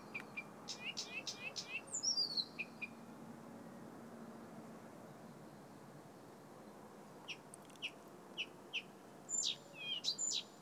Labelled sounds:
Blyth's Reed Warbler (Acrocephalus dumetorum)
- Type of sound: song